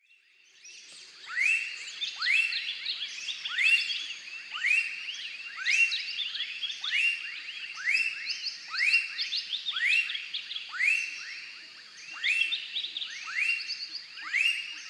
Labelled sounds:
Blue-faced Honeyeater (Entomyzon cyanotis)
- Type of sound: song
- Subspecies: griseigularis
- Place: Sweetwater Lake, Lakefield NP, Queensland, Australia
- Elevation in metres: 20
- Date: 2018-09-02 06:00